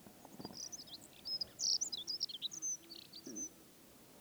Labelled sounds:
Dunnock (Prunella modularis)
- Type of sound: call
- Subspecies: mabbotti
- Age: adult
- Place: O Baixo Miño (near A Estibada), Pontevedra, Galicia, Spain
- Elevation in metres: 650
- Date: 2024-03-19 13:00